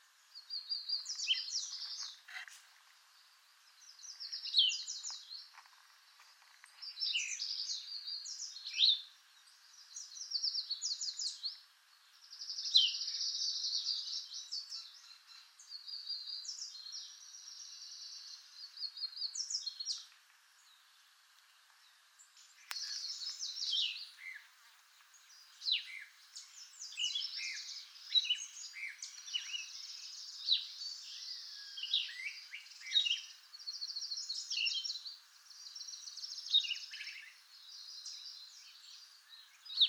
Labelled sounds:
Plumbeous Vireo (Vireo plumbeus)
- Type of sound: song